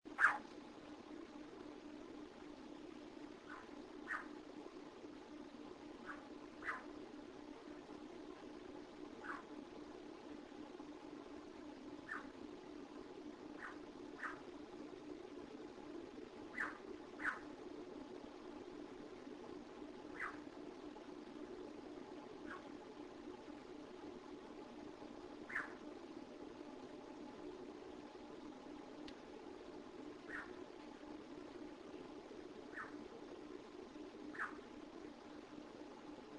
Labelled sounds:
Elf Owl (Micrathene whitneyi)
- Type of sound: bark
- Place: Ventana Canyon, Pima County, Arizona, United States
- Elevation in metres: 954
- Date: 2011-03-30 03:00
- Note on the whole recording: spaced and staccato bark